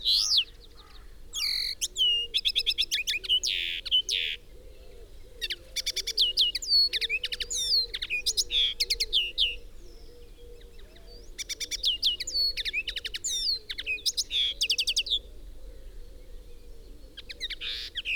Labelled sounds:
Common Linnet (Linaria cannabina)
- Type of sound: song